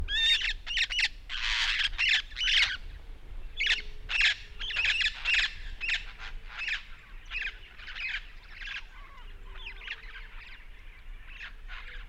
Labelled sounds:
Scaly-headed Parrot (Pionus maximiliani)
- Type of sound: flight call
- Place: Yacuiba (near Villa El Carmen), Gran Chaco, Departamento de Tarija, Bolivia
- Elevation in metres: 500
- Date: 2021-07-11 07:33